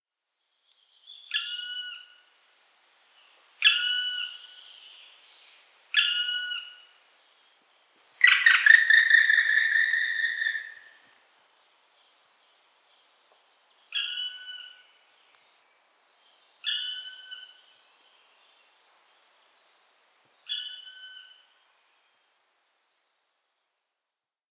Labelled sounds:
Black Woodpecker (Dryocopus martius)
- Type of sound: alarm call, call
- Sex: male
- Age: adult
- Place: Hoenderlosche Bos, Hoenderloo, Netherlands
- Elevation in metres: 90
- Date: 2022-05-13 08:11